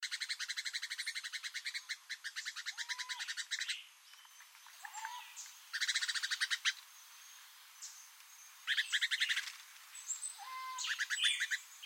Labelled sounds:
Jamaican Vireo (Vireo modestus)
- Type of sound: call
- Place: Ecclesdown Rd, Jamaica
- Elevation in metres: 300
- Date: 2016-03-09 14:00